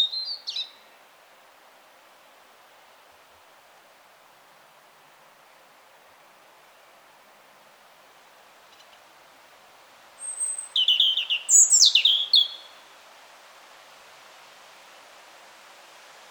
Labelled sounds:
European Robin (Erithacus rubecula)
- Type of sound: song